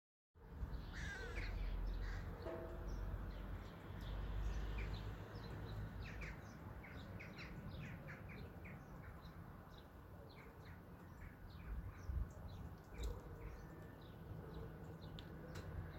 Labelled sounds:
Western Jackdaw (Coloeus monedula)
- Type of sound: call
- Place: Zona industriale (near San Giovanni in Fiore), Province of Cosenza, Calabria, Italy
- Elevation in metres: 1100
- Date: 2020-12-31 16:06